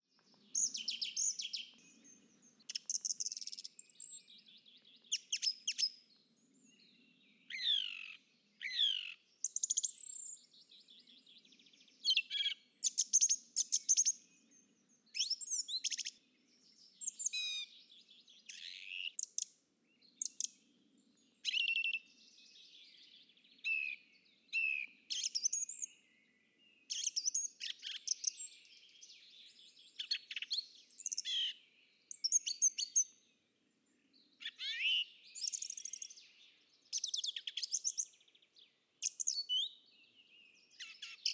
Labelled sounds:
Song Thrush (Turdus philomelos)
- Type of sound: song
- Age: adult
- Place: Lac Blanc 1200 (Col du Calvaire) (near Le Bonhomme), Haut-Rhin, Grand Est, France
- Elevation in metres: 1100
- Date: 2023-04-05 07:30